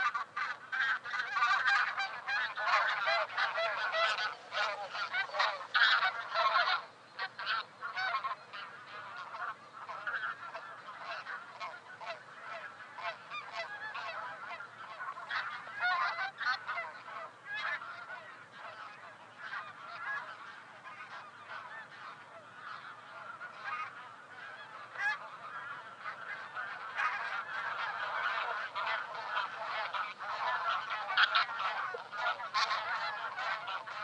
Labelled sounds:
Taiga Bean Goose (Anser fabalis)
- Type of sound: call